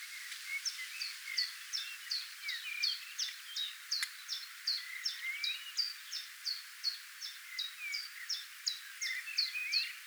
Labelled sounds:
Common Chiffchaff (Phylloscopus collybita)
- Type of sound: song
- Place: Ioannina (near Chionades), Epirus, Ipiros Ditiki Makedonia, Greece
- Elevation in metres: 1100
- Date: 2016-06-09 18:30